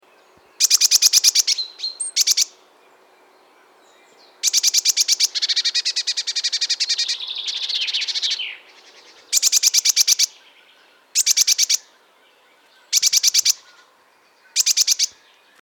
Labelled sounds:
Eurasian Blue Tit (Cyanistes caeruleus)
- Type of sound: alarm call
- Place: Dwingelderveld, Drenthe, Netherlands
- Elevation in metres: 5
- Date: 2009-03-30